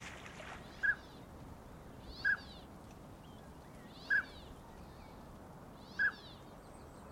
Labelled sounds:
Northern Pintail (Anas acuta)
- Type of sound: call, display
- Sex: male
- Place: Porth Hellick Pool, St Mary's, Isles of Scilly, England, United Kingdom
- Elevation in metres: 2
- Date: 2013-03-27 11:26
- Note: The drake in this recording appeared to be displaying to another drake that was nearby and seemed totally disinterested in the female which accompanied the 'non-displaying' drake. This recording was filtered to remove excessive wind noise